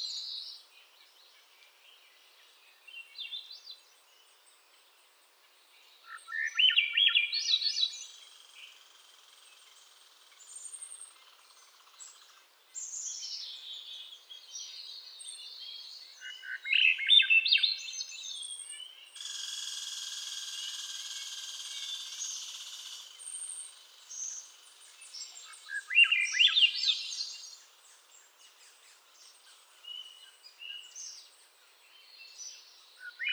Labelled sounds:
Swainson's Thrush (Catharus ustulatus)
- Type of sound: song